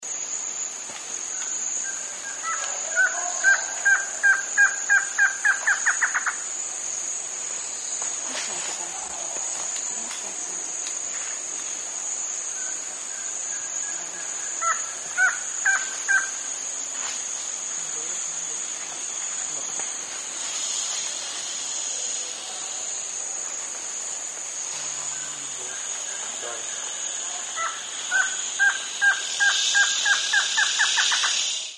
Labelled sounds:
Northern Slaty Antshrike (Thamnophilus punctatus)
- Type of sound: song
- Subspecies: punctatus
- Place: Manaus. Rio Cuieiras, Brazil
- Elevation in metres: 13
- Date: 2002-10-06 16:00